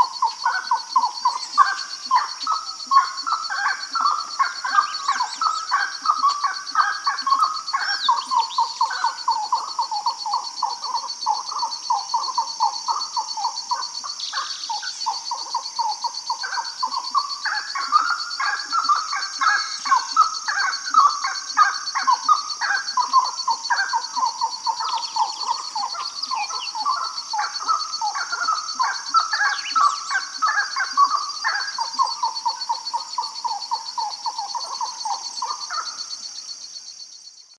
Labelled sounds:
Grey-cowled Wood Rail (Aramides cajaneus)